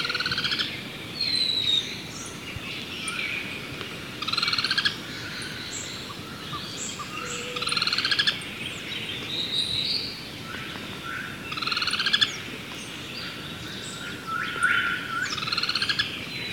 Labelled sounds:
Blackish-headed Spinetail (Synallaxis tithys)
- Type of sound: song